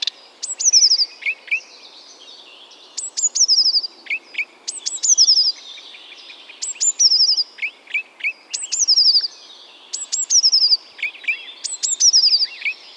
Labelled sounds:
Blyth's Reed Warbler (Acrocephalus dumetorum)
- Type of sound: song